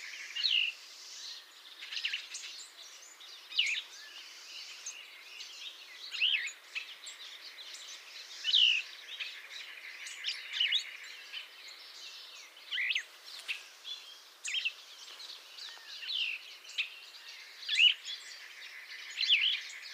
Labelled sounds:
Plumbeous Vireo (Vireo plumbeus)
- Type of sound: song